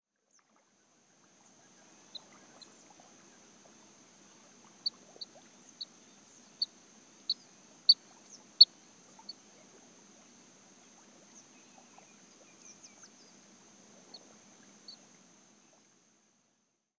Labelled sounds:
Kentish Plover (Charadrius alexandrinus)
- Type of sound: flight call
- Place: Jiuduansha Wetland National Nature Reserve, Shanghai, China
- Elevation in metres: 0
- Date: 2023-09-08 05:57